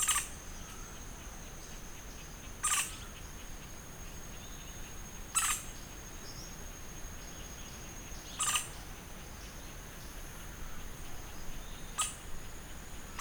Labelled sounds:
Crimson-crested Woodpecker (Campephilus melanoleucos)
- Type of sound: song